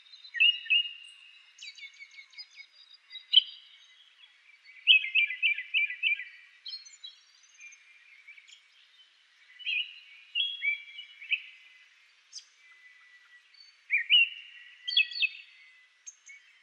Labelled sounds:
Black Thrush (Turdus infuscatus)
- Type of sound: song